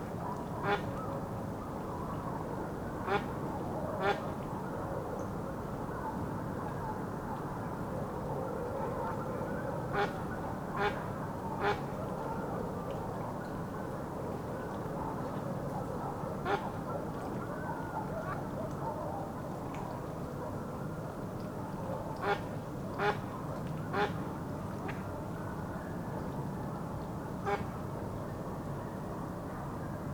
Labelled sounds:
Mallard (Anas platyrhynchos)
- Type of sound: call